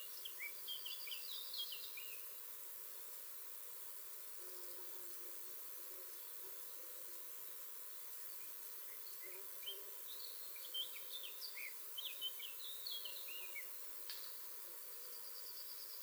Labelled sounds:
Eurasian Blackcap (Sylvia atricapilla)
- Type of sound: song